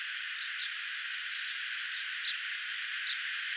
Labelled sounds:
Richard's Pipit (Anthus richardi)
- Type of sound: call
- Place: Baikal Ringing Station, Tankhoy, Irkutsk, Russian Federation
- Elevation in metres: 440
- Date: 2018-05-20 06:25